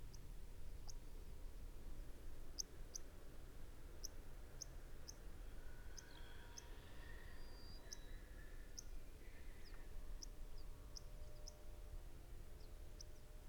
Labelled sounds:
Corn Bunting (Emberiza calandra)
- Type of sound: call
- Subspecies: calandra
- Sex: female
- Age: adult
- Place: Ryedale District (near West Lutton), North Yorkshire, England, United Kingdom
- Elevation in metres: 110
- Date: 2021-07-25 07:21